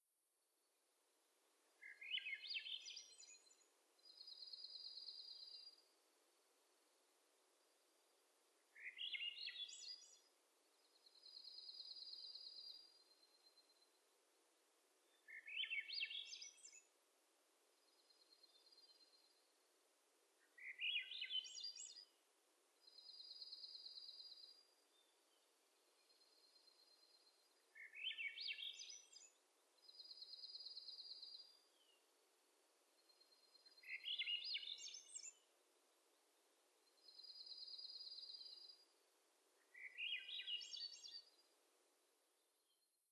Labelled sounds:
Swainson's Thrush (Catharus ustulatus)
- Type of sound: song
- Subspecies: incanus
- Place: Yukon, Unorganized, Yukon, Yukon Territory, Canada
- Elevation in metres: 1000
- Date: 2018-06-12 3:30